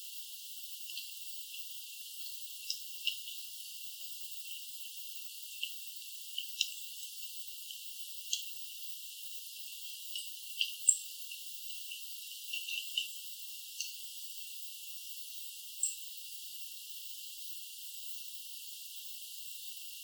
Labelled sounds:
Song Thrush (Turdus philomelos)
- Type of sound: call